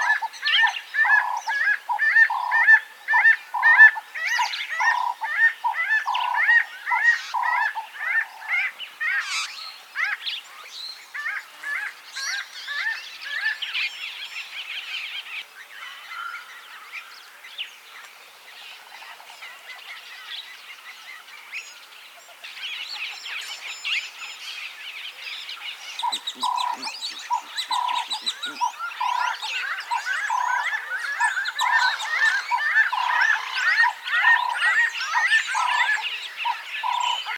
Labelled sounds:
Augur Buzzard (Buteo augur)
- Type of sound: song